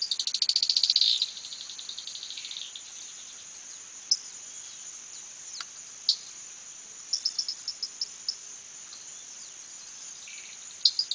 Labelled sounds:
Fork-tailed Flycatcher (Tyrannus savana)
- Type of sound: song